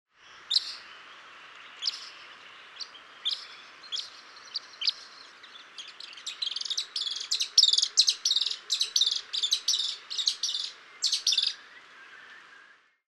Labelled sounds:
Pied Kingfisher (Ceryle rudis)
- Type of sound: call
- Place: Serrekunda, Kanifing Municipal Council, Banjul, Gambia
- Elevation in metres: 0
- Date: 2018-06-25 17:00